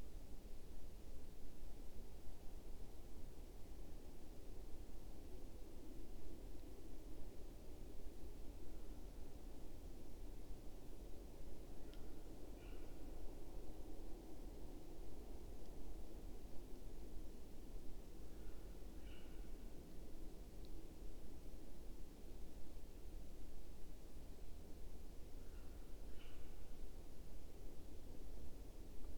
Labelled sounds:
Great Grey Owl (Strix nebulosa)
- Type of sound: song